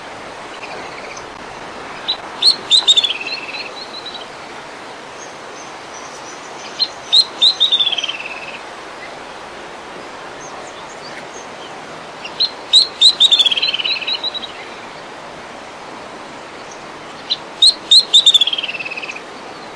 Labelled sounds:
Line-cheeked Spinetail (Cranioleuca antisiensis)
- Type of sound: song
- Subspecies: baroni
- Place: Rio Chonta, Valle de Sangal, Cajamarca, Peru
- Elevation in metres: 2900
- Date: 2014-05-15 13:00
- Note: River behind me